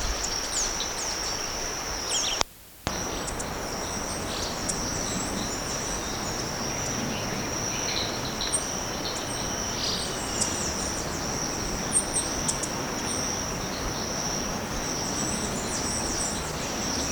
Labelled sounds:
Red-necked Tanager (Tangara cyanocephala)
- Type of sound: call